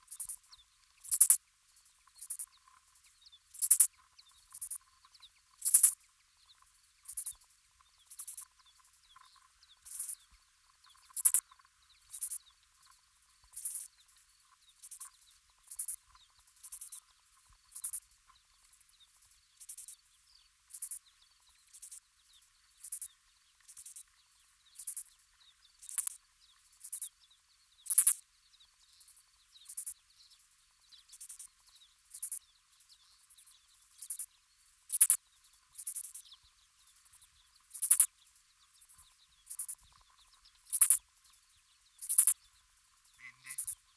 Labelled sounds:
Fischer's Bush-cricket (Pholidoptera fallax)
- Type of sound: calling song